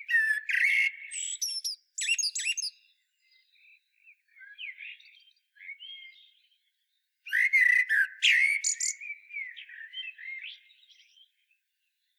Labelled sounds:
Common Blackbird (Turdus merula)
- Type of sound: song